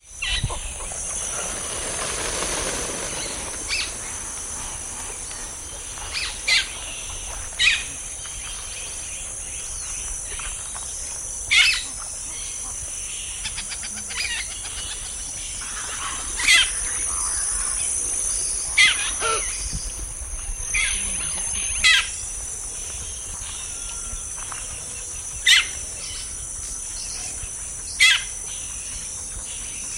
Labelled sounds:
Yellow-rumped Cacique (Cacicus cela)
- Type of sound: call, song
- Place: Los Llanos, Apure, Venezuela
- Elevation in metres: 90
- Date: 2008-04-30 00:00